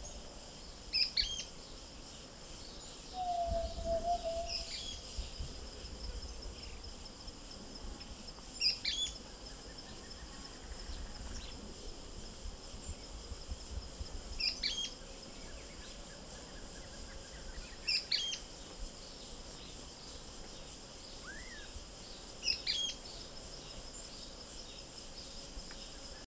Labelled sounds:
Sooty-fronted Spinetail (Synallaxis frontalis)
- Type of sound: song